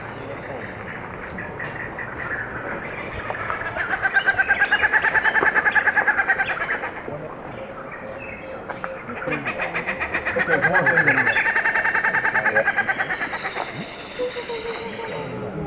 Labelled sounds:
Piping Hornbill (Bycanistes fistulator)
- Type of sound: call, song
- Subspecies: fistulator
- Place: Ajebandele, Ijebu East, Ogun State, Nigeria
- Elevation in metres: 80
- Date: 2018-02-01 09:00
- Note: two call series, followed in the end by further away call series of African Pied Hornbill